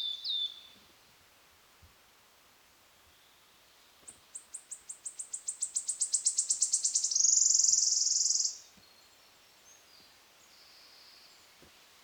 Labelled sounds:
Wood Warbler (Phylloscopus sibilatrix)
- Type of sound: song